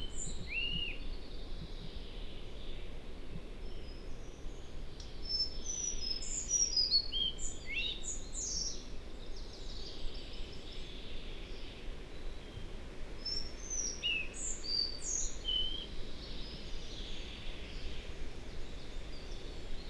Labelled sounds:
Collared Flycatcher (Ficedula albicollis)